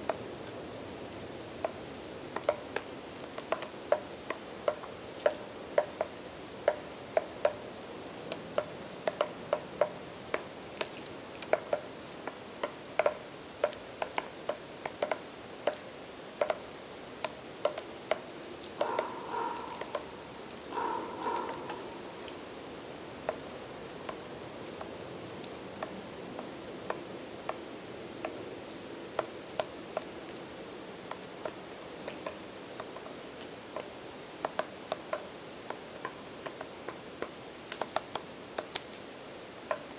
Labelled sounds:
Eurasian Three-toed Woodpecker (Picoides tridactylus)
- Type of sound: wood knocking